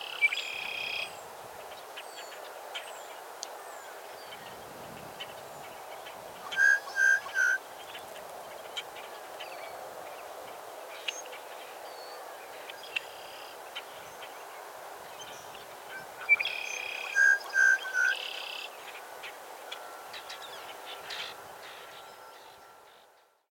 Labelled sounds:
Red-winged Blackbird (Agelaius phoeniceus)
- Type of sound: song